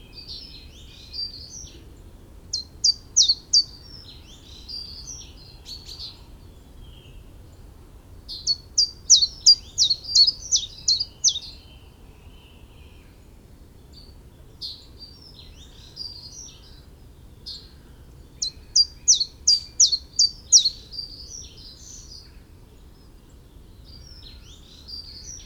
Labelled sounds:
Common Chiffchaff (Phylloscopus collybita)
- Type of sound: song